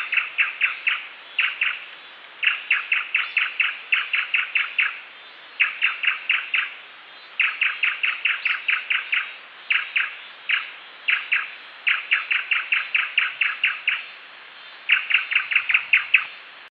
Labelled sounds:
Blue-backed Manakin (Chiroxiphia pareola)
- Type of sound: call